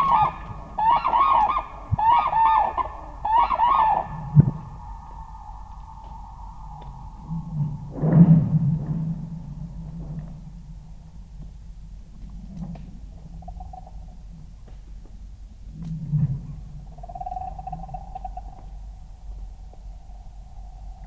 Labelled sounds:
Common Crane (Grus grus)
- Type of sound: song